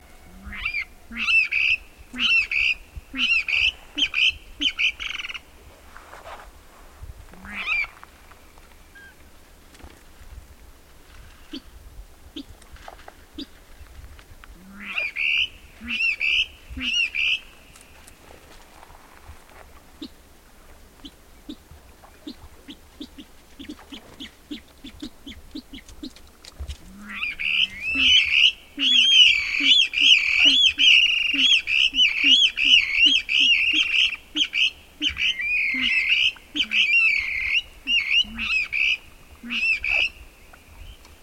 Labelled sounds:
Plumbeous Rail (Pardirallus sanguinolentus)
- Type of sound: call
- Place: Laguna Paso, Torres de Paine, Ultima Esperanza, Región de Magallanes y de la Antártica Chilena, Chile
- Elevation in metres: 100
- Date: 2017-04-07 19:07